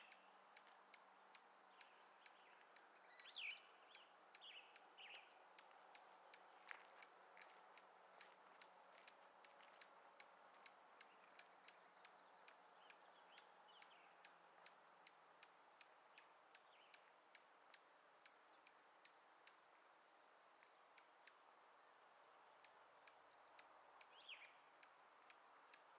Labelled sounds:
Dark-eyed Junco (Junco hyemalis)
- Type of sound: alarm call
- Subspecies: caniceps
- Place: Rist Canyon, Larimer County, Colorado, United States
- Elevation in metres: 2400
- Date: 2016-06-22 08:15
- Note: Perched near trunk of a conifer, below canopy, emitting this constant loud chip call while overseeing its adult pair which was foraging at ground-level and feeding a juvenile brown-headed cowbird (Molothrus ater), a nest parasite. The recent fledgling was silent and was perched below the calling bird in understory vegetation. Recording filtered